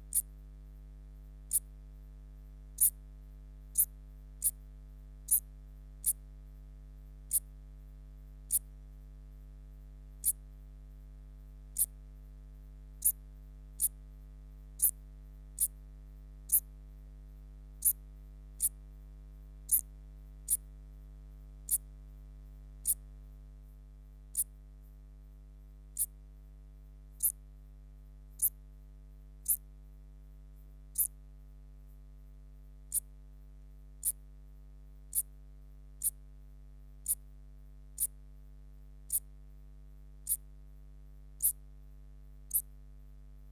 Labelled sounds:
Uvarov's Marbled Bush-cricket (Eupholidoptera uvarovi)
- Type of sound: calling song